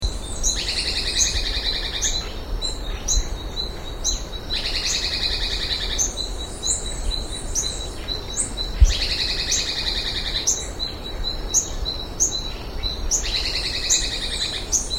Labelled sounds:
Tschudi's Woodcreeper (Xiphorhynchus chunchotambo)
- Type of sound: Song
- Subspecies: brevirostris
- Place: Old rd Cochabamba - V. Tunari, Camp 5; Carrasco NP, Cochabamba, Bolivia
- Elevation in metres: 700
- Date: 1996-09-06 9:30
- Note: After playback. Sometimes treated as subspecies of X.chunchotambo